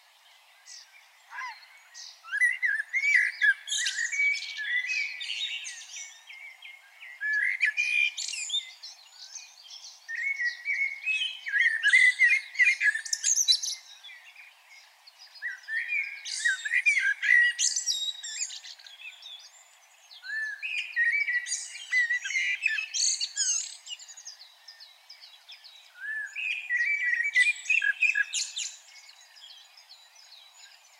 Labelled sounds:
Common Blackbird (Turdus merula)
- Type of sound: song